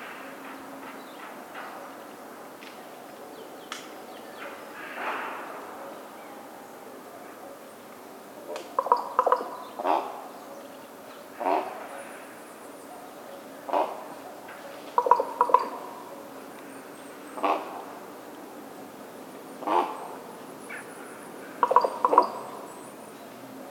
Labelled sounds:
Northern Raven (Corvus corax)
- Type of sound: pair calling and bill snapping